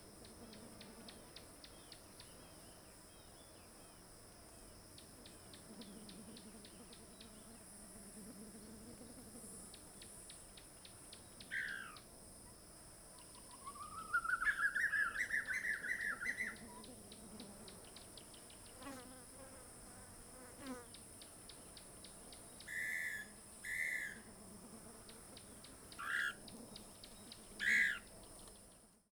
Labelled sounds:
Black Cuckoo (Cuculus clamosus)